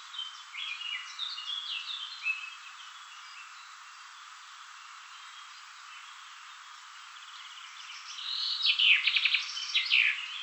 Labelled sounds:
Common Chaffinch (Fringilla coelebs)
- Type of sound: song